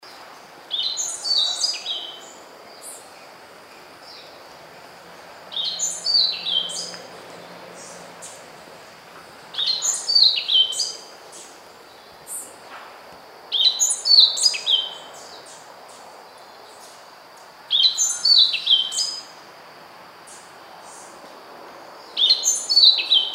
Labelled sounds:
Orange-billed Nightingale-Thrush (Catharus aurantiirostris)
- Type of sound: song
- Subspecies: costaricensis
- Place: Estación Biológica Las Cruces, San Vito de Coto Brus, Puntarenas, Costa Rica
- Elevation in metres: 1200
- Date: 2012-07-05